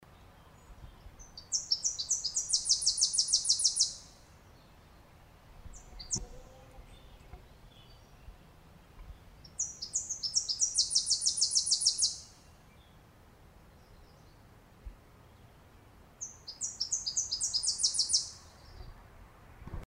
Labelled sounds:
Tennessee Warbler (Leiothlypis peregrina)
- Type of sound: song
- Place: Lexington National Cemetery, United States
- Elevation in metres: 280
- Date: 2015-05-14